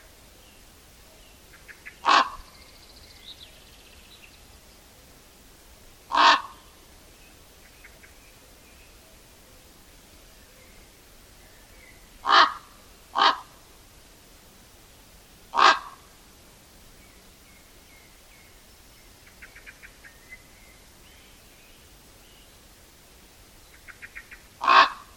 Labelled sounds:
Northern Raven (Corvus corax)
- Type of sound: call